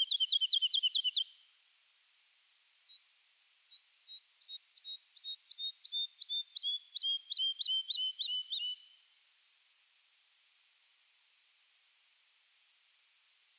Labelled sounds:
Woodlark (Lullula arborea)